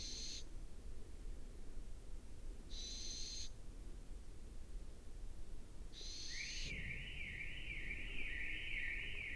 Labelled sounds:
Little Owl (Athene noctua)
- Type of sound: call
- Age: juvenile
- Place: Ryedale District (near Helperthorpe), North Yorkshire, England, United Kingdom
- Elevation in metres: 70
- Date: 2017-07-03 22:44
- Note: Little owl calls ... fledgling ... not filtered ... parabolic ... background noise and a car alarm ... recorded close to nest site